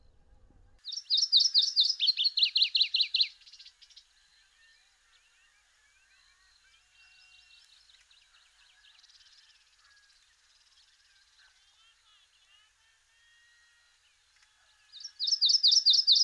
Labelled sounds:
Black-polled Yellowthroat (Geothlypis speciosa)
- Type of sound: song
- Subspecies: limnatis
- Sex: male
- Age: adult
- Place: Erongarícuaro, Michoacán, Mexico
- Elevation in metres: 2000
- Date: 2020-07-11 09:30